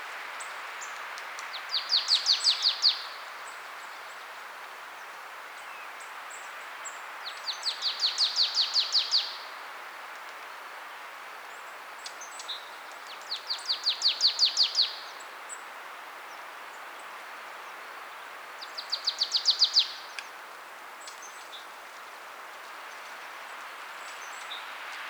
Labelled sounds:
Marsh Tit (Poecile palustris)
- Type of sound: song